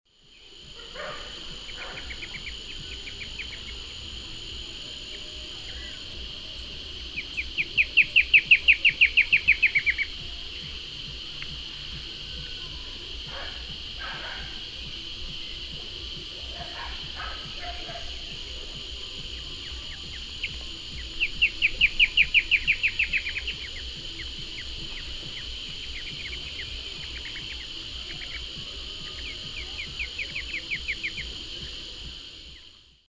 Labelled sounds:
Moustached Antwren (Myrmotherula ignota)
- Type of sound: call, song
- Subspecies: obscura
- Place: Napo: Archidona, Ecuador
- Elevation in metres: 600